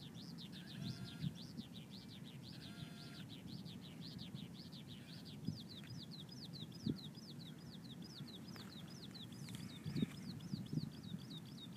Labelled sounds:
Oriental Skylark (Alauda gulgula)
- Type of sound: song